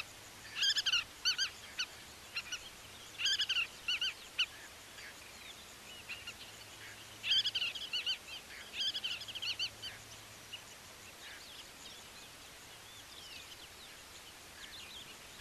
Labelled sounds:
Collared Pratincole (Glareola pratincola)